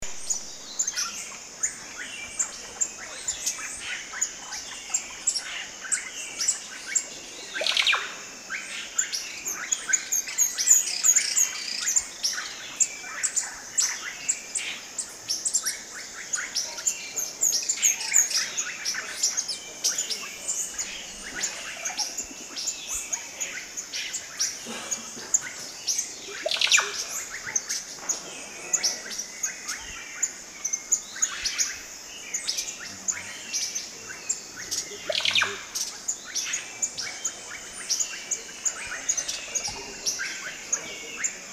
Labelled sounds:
Speckled Spinetail (Cranioleuca gutturata)
- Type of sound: call
- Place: Peru Amazonia Lodge, Peru
- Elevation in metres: 500
- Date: 2009-11-25